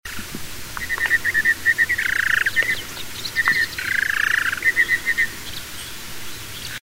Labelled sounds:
Mountain Bluebird (Sialia currucoides)
- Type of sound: call
- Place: Deseret Land and Livestock Ranch, Rich County, Utah, United States
- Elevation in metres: 2100
- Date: 2013-06-01 09:30